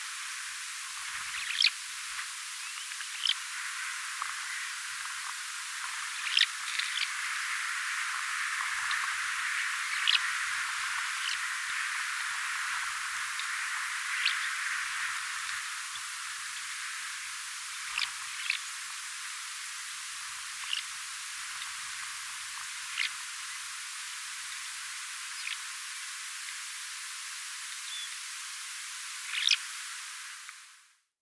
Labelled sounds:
Andean Swallow (Orochelidon andecola)
- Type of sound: call